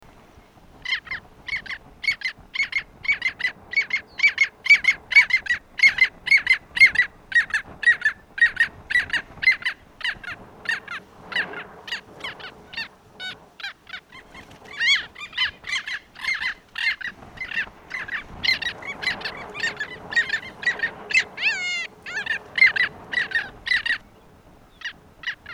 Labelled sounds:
Long-tailed Jaeger (Stercorarius longicaudus)
- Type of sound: call
- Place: Dalton Highway, Mile 405 Pipeline Access Road, North Slope Borough, Alaska, United States
- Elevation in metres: 30
- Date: 2014-07-02 18:00
- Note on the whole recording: calls from one of the same pair of bird as in XC203576, given in a long flight out over the tundra away from the nest. I believe that these are what BNA refers to as the avian intruder alarm calls, though I didn't see any avian intruders while the birds were calling